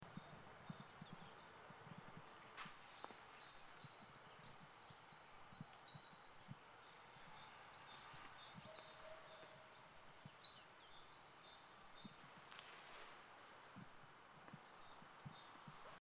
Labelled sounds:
Short-toed Treecreeper (Certhia brachydactyla)
- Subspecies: rossocaucasica
- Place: Hosta, Sochi, Krasnodar region, Russian Federation
- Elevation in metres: 100
- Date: 2009-02-23 13:00